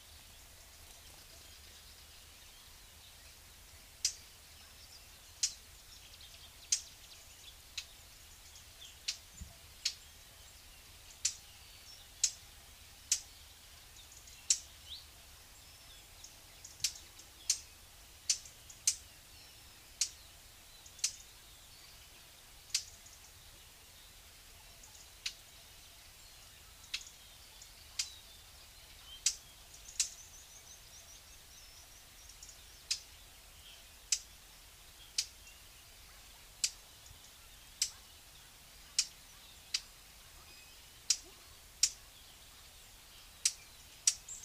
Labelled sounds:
Eurasian Blackcap (Sylvia atricapilla)
- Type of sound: call